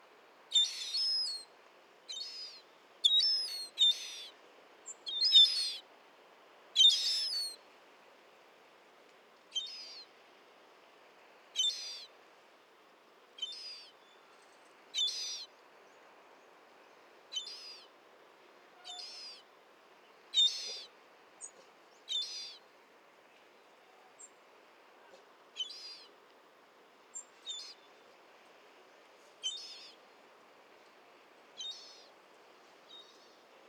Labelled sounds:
European Herring Gull (Larus argentatus)
- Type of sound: begging call
- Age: juvenile
- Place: Île-de-Sein, Finistère, Bretagne, France
- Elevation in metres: 0
- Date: 2021-10-01 09:00